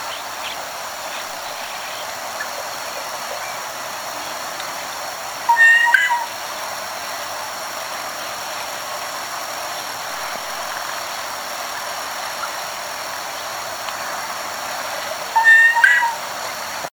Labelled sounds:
Solitary Cacique (Cacicus solitarius)
- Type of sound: song